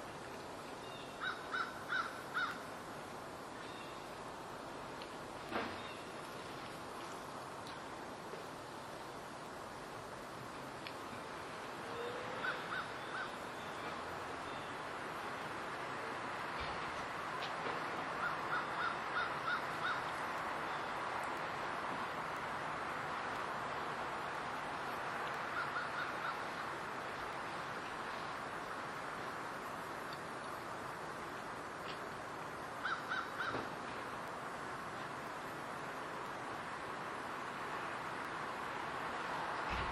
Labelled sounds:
American Crow (Corvus brachyrhynchos)
- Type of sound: call